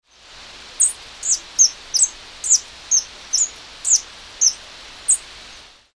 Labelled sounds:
Green-and-white Hummingbird (Elliotomyia viridicauda)
- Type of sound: song
- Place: Inca Trail, Urubamba Valley, Peru
- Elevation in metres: 3200
- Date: 2016-12-18